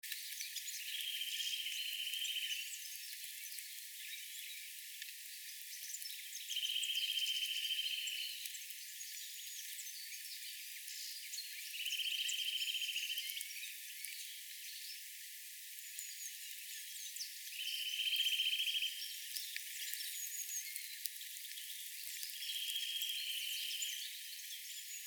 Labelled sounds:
European Goldfinch (Carduelis carduelis)
- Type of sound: call, song
- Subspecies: volgensis
- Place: Novocheboksarsk, gorod Novocheboksarsk, Chuvash Republic, Russian Federation
- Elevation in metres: 50
- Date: 2014-03-23 11:30